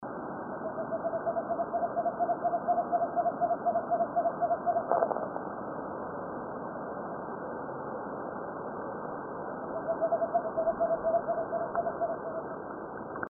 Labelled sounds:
White-throated Screech Owl (Megascops albogularis)
- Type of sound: song
- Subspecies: albogularis
- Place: Camino a las Torres - La Ruidosa, Colombia
- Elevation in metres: 2200
- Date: 2021-01-18 19:30